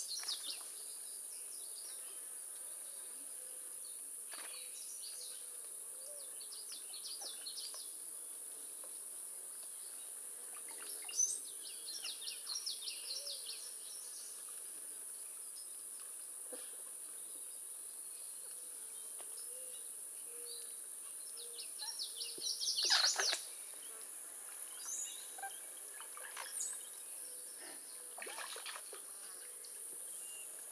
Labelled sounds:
Brown-headed Cowbird (Molothrus ater)
- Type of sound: song